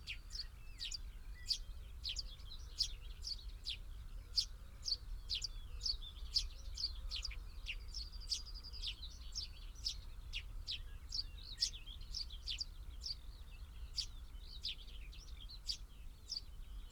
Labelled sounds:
Common Whitethroat (Curruca communis)
- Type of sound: song